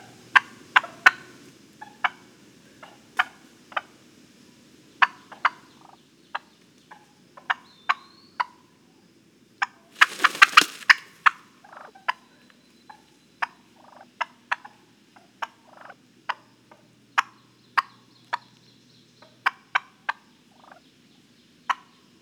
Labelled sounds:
Wild Turkey (Meleagris gallopavo)
- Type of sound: call